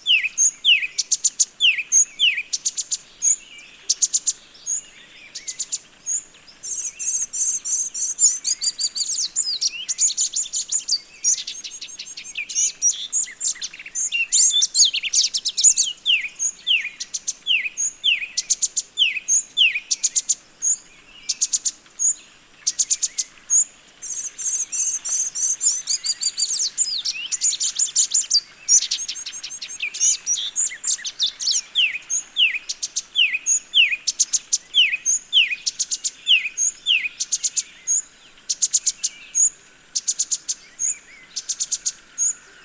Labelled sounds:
Ochre-breasted Tanager (Chlorothraupis stolzmanni)
- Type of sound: dawn song